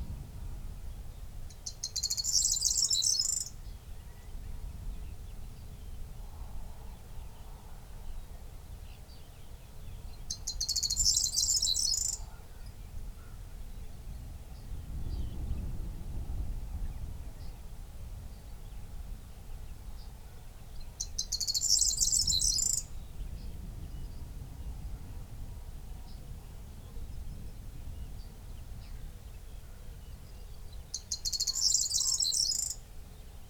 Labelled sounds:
Corn Bunting (Emberiza calandra)
- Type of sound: song